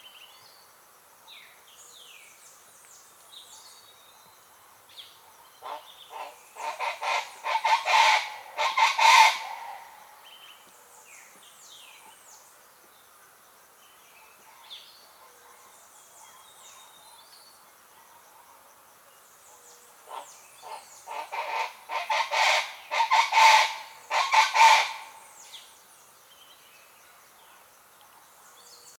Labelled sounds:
Rufous-headed Chachalaca (Ortalis erythroptera)
- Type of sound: call